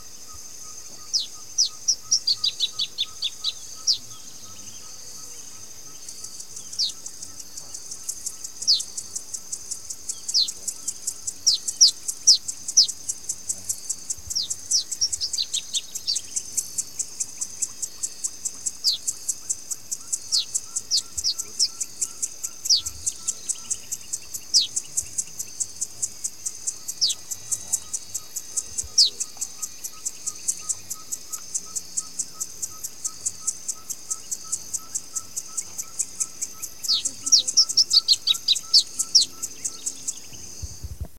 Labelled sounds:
Southern Yellowthroat (Geothlypis velata)